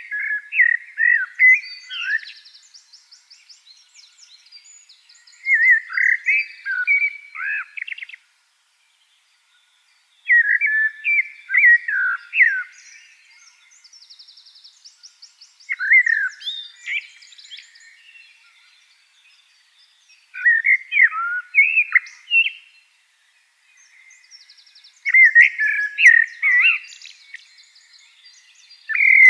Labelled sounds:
Common Blackbird (Turdus merula)